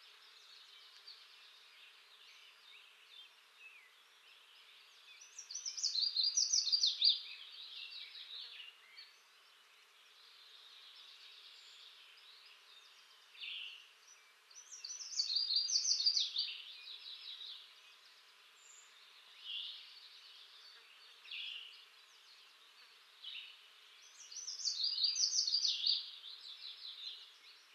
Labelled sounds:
Red-faced Warbler (Cardellina rubrifrons)
- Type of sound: song